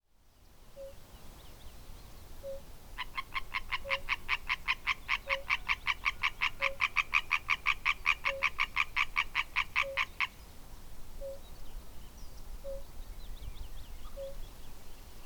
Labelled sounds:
Eastern Tree Frog (Hyla orientalis)
- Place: Pustomytivs'kyi district, Lviv Oblast, Ukraine
- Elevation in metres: 280
- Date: 2018-06-12 11:00
- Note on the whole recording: Previously a soundscape recording, Bombina variegata in the background of what was later confirmed on iNaturalist as Hyla orientalis